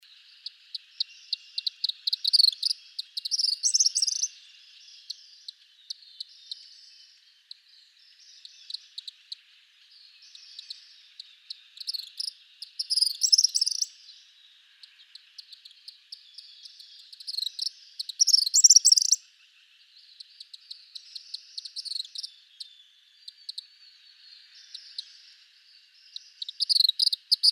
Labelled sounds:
Tropical Kingbird (Tyrannus melancholicus)
- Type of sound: dawn song
- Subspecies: satrapa
- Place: Estero El Soldado, San Carlos, Guaymas, Sonora, Mexico
- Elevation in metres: 5
- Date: 2018-05-08 05:11
- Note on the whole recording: featuring the secondary bird in the prior recording at 5:09 a.m.; 2nd of three recordings (first XC446380, 3rd XC446382)